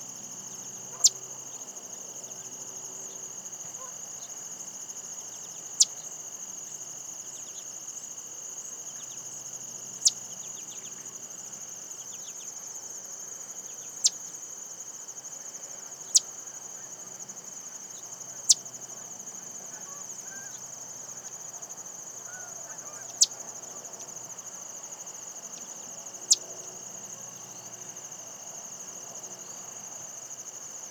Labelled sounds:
Sedge Wren (Cistothorus stellaris)
- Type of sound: call